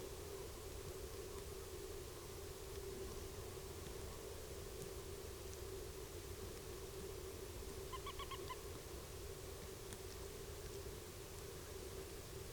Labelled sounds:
Common Moorhen (Gallinula chloropus)
- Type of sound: flight call